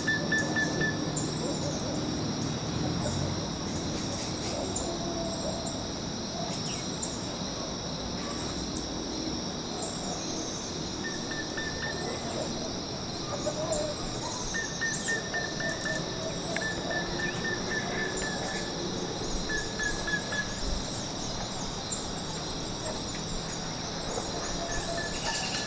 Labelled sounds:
Spot-breasted Woodpecker (Colaptes punctigula)
- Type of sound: call
- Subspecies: striatigularis
- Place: Fusagasugá, Cundinamarca, Colombia
- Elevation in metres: 1500
- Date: 2018-08-25 17:56